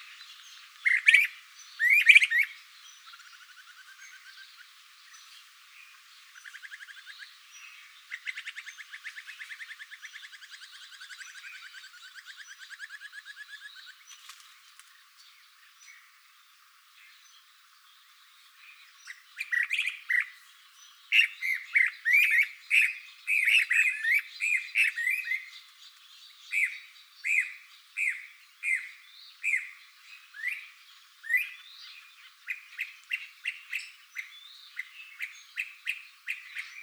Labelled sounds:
Brown-crested Flycatcher (Myiarchus tyrannulus)
- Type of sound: call